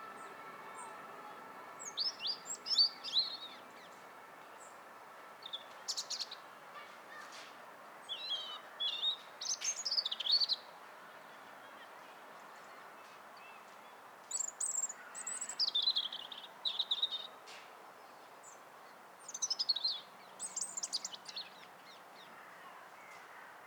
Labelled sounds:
European Robin (Erithacus rubecula)
- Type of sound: song